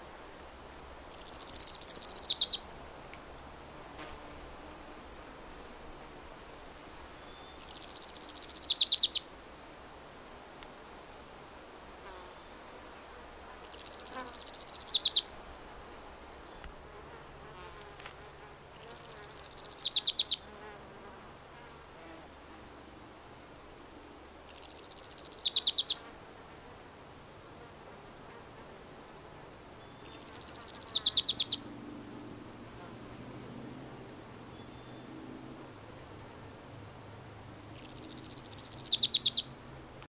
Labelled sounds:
Dark-eyed Junco (Junco hyemalis)
- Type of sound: song